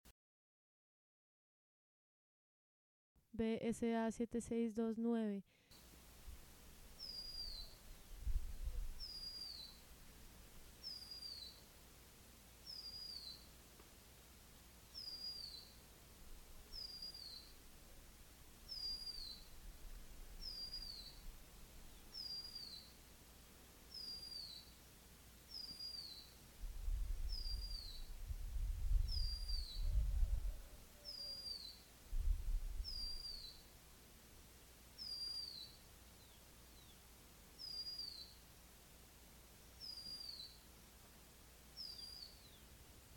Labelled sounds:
Band-winged Nightjar (Systellura longirostris)
- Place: La Cristalina, Colombia
- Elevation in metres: 3100
- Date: 2002-02-21